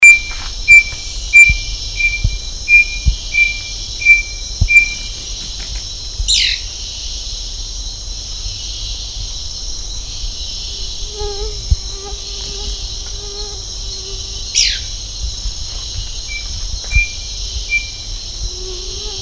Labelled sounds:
Stripe-breasted Wren (Cantorchilus thoracicus)
- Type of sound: song
- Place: El Ceibo Station, Braulio Carrillo National Park, Costa Rica
- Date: 2009-06-12